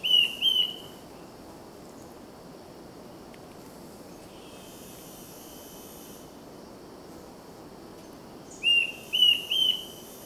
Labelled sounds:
Cundinamarca Antpitta (Grallaria kaestneri)
- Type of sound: song